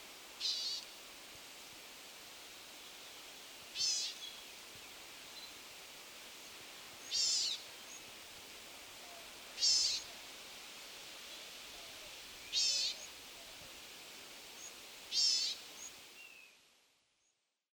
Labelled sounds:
Black-capped Gnatcatcher (Polioptila nigriceps)
- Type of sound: call